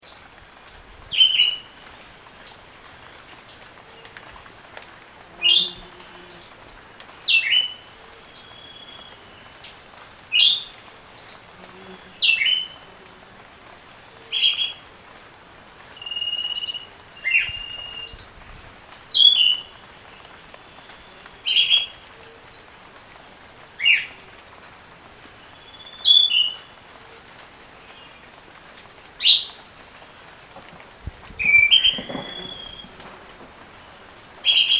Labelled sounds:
Black-hooded Thrush (Turdus olivater)
- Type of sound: song
- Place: El Dorado, Colombia
- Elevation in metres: 1900